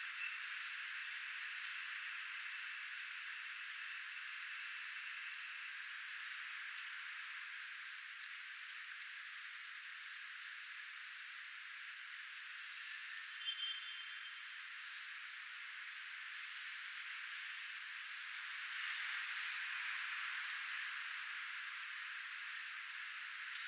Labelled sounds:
Eurasian Blue Tit (Cyanistes caeruleus)
- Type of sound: song